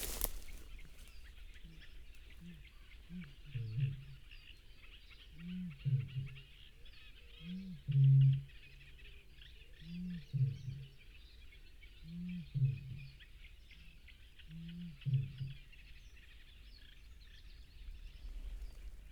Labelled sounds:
Eurasian Bittern (Botaurus stellaris)
- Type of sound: song
- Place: Mendip District (near Westhay), Somerset, England, United Kingdom
- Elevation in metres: 0
- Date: 2017-05-13 04:33